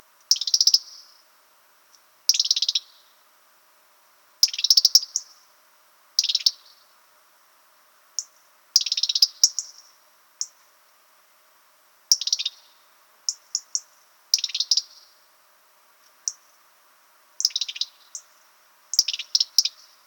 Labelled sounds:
European Robin (Erithacus rubecula)
- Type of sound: call, series of calls
- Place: Île-de-Sein, Finistère, Bretagne, France
- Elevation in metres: 0
- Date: 2021-09-25 08:30